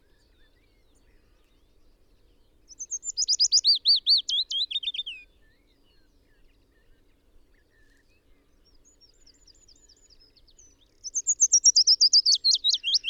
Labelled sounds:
Willow Warbler (Phylloscopus trochilus)
- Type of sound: song
- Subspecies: trochilus
- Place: Ryedale District, (near Weaverthorpe), North Yorkshire, England, United Kingdom
- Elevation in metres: 100
- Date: 2019-05-16 05:16